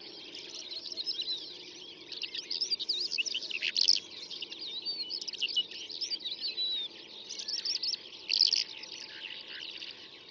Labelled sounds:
Calandra Lark (Melanocorypha calandra)